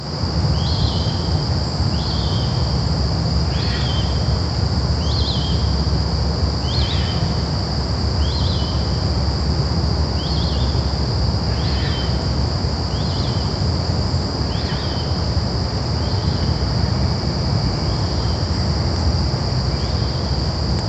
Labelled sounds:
Caspian Tern (Hydroprogne caspia)
- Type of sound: flight call
- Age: juvenile
- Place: Fort Snelling Unorganized Territory (near Saint Paul), Ramsey County, Minnesota, United States
- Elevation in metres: 220
- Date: 2019-09-19 09:11
- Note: Amplified to a max of -3 dB. Bird seemed to be flying over the river, just above tree height. There's a lower, harsh grunt in the background of the recording, I'm not sure what that is either